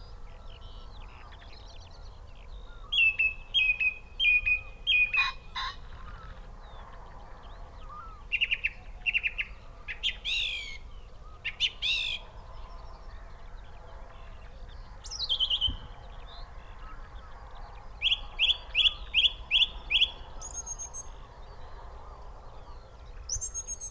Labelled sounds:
Song Thrush (Turdus philomelos)
- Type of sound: song